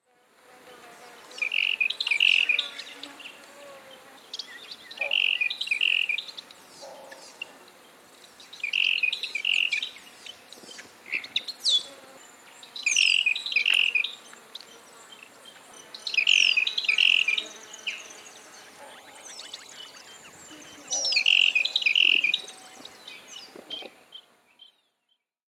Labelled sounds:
Red-capped Robin (Petroica goodenovii)
- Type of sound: song
- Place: Bowra Station, near Cunnamulla, Queensland, Australia
- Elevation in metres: 200
- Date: 2015-10-15 09:30